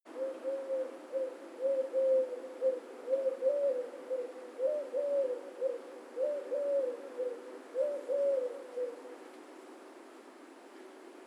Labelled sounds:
Eurasian Collared Dove (Streptopelia decaocto)
- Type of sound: song
- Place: Augsburg, Swabia, Bavaria, Germany
- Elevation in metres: 480
- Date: 2014-08-15 08:00
- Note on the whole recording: at my home